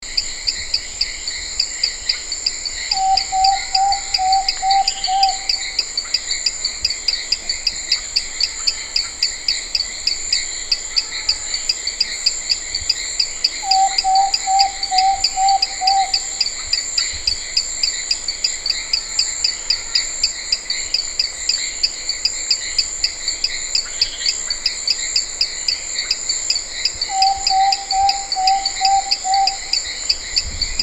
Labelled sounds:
Snethlage's Antpitta (Hylopezus paraensis)
- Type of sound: song
- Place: Pacajá, Pacajá, Pará, Brazil
- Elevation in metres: 110
- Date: 2015-01-27 07:00